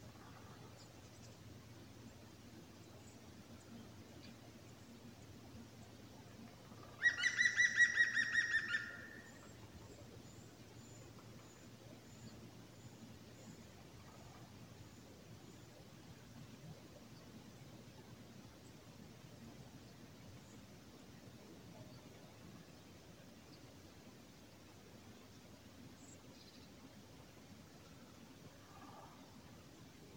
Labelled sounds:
European Green Woodpecker (Picus viridis)
- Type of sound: song